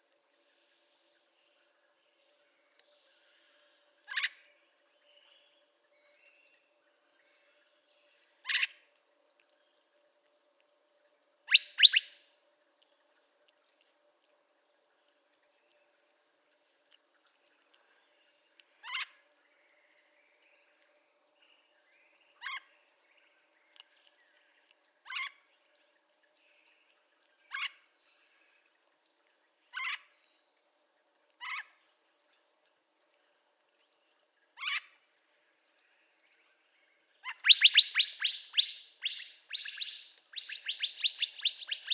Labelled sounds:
Curve-billed Thrasher (Toxostoma curvirostre)